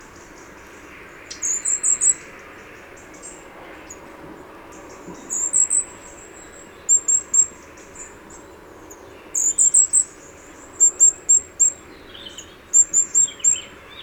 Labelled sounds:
Goldcrest (Regulus regulus)
- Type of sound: call
- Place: Località Poderone, Magliano in Toscana, Grosseto, Italy
- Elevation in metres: 130
- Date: 2007-10-09 18:30